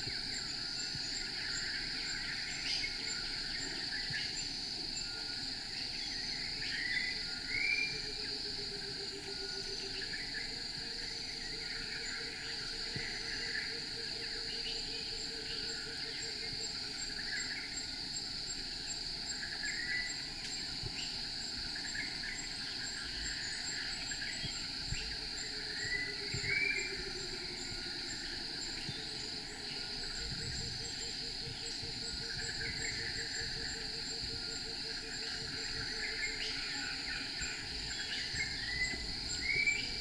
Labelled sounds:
Tanzanian Illadopsis (Illadopsis distans)
- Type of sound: song